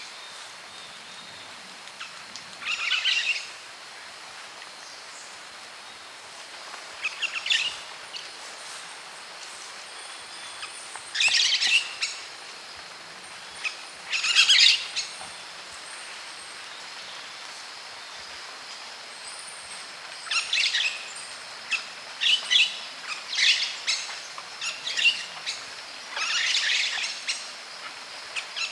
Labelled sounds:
White-eared Parakeet (Pyrrhura leucotis)
- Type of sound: call
- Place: Parque Nacional do Monte Pascoal, Porto Seguro, Bahia, Brazil
- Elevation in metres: 160
- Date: 2012-07-17 14:00
- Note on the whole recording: DCB 658-8, perched